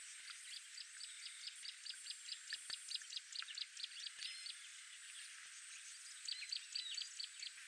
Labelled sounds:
Tawny-flanked Prinia (Prinia subflava)
- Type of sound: call
- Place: Arusha Region, Tanzania
- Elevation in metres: 1600
- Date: 2018-06-12 11:00